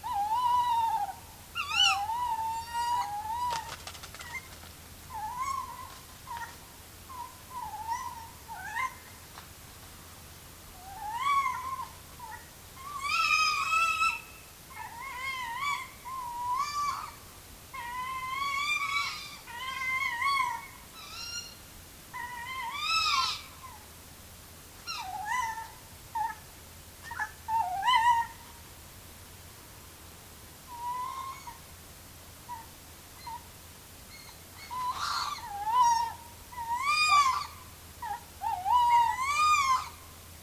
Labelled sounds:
Tawny Owl (Strix aluco)